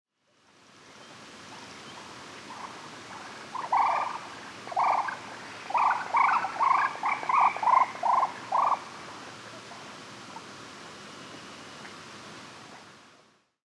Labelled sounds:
Pink-eared Duck (Malacorhynchus membranaceus)
- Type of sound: call
- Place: Mount Wood Homestead area, Sturt NP, New South Wales, Australia
- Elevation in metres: 130
- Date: 2020-08-28 22:00
- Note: Bubbly churring calls